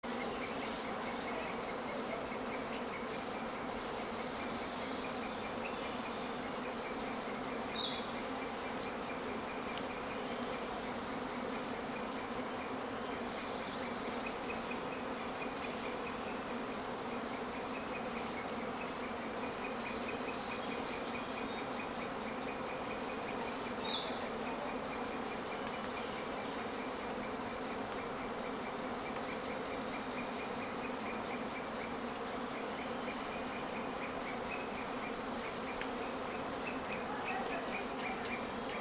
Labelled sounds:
Long-tailed Tit (Aegithalos caudatus)
- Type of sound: call
- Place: Linevichi, gorod Ussuriysk, Primorskiy kray, Russian Federation
- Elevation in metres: 120
- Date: 2015-06-20 10:30